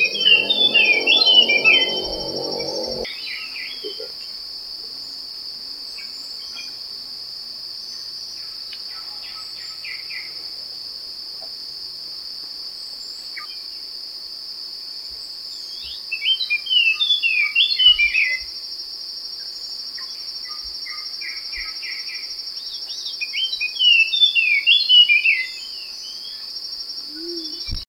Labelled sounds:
Yellow-ringed White-eye (Heleia wallacei)
- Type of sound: song